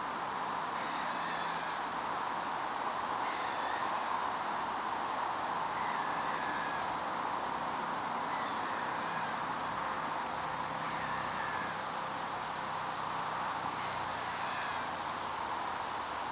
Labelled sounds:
Black-headed Gull (Chroicocephalus ridibundus)